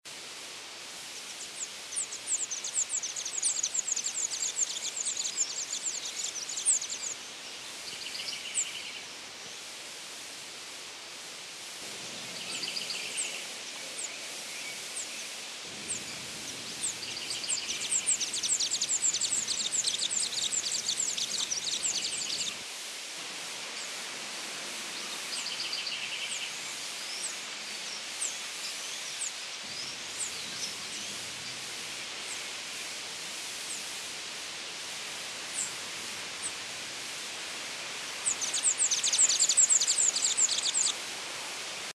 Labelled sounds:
Burnished-buff Tanager (Stilpnia cayana)
- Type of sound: song
- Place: Serra da Cantareira, Mairiporã, São Paulo, Brazil
- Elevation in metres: 950
- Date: 1999-10-10 17:03
- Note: DCB 288-6e